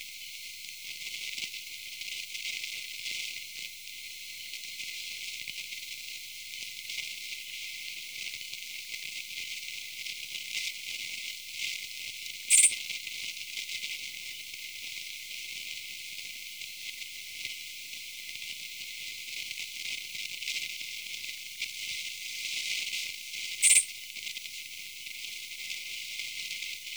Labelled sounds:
Promeca sumatrana
- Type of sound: calling song